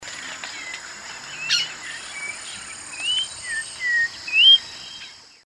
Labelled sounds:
Orange-backed Troupial (Icterus croconotus)
- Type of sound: song
- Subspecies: strictifrons
- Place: Aquidauana, MS. Fazenda Aguapé, Brazil
- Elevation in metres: 128
- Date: 2004-07-13 05:01
- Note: Pasture beside lake, near gallery forest